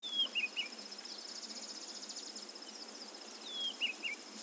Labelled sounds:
White-browed Scrub Robin (Cercotrichas leucophrys)
- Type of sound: song
- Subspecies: brunneiceps
- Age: adult
- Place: Mbuni Picnic Site, Nairobi National Park, Nairobi County, Kenya
- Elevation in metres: 1600
- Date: 2024-01-26 10:18
- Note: Bird singing on top of bush in savannah about 8 feet. Recording amplified and high pass filter applied using Audacity